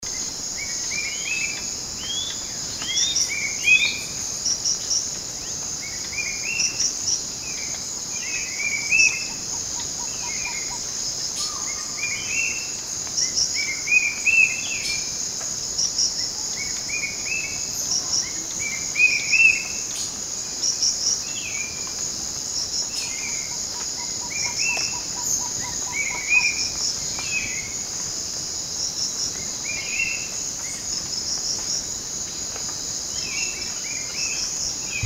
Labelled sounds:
Bright-rumped Attila (Attila spadiceus)
- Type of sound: song
- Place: San Lorenzo, Loreto, Peru
- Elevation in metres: 160
- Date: 2013-06-21 07:00